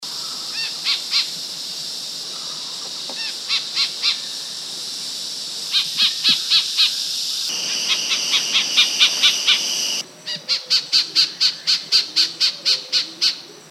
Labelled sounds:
White-faced Robin (Tregellasia leucops)
- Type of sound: calls of three different individuals
- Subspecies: albifacies
- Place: Varirata National Park, National Capital District, Papua New Guinea
- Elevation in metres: 750
- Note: Extracts from 3 recordings. Seen well